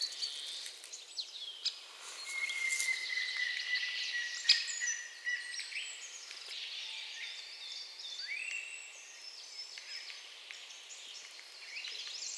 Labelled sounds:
Grey-headed Woodpecker (Picus canus)
- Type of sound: song